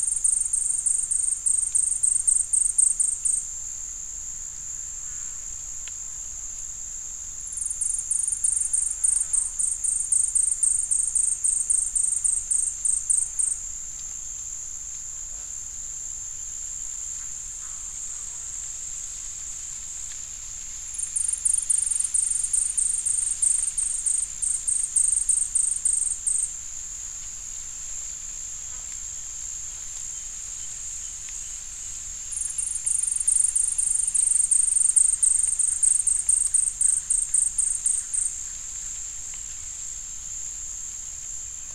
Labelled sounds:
Gilded Sapphire (Hylocharis chrysura)
- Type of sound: song